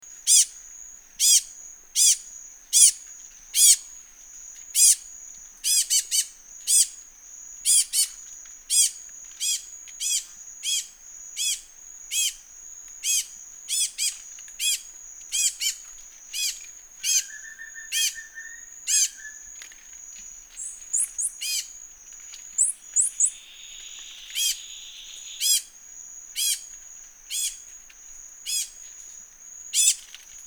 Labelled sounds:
Flame-crested Tanager (Loriotus cristatus)
- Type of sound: call
- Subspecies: fallax
- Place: Tepui Trail, Cabañas Yankuam, Zamora-Chinchipe, Ecuador
- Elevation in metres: 1200
- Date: 2011-08-12 15:50
- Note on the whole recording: natural vocalization; apparent begging calls from an older juvenile bird